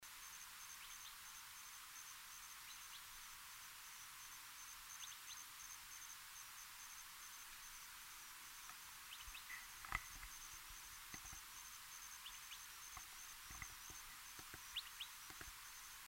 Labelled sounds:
Curve-billed Thrasher (Toxostoma curvirostre)
- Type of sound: song
- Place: Lake Pleasent, Maricopa County, Arizona, United States
- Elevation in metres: 550
- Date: 2016-08-13 06:00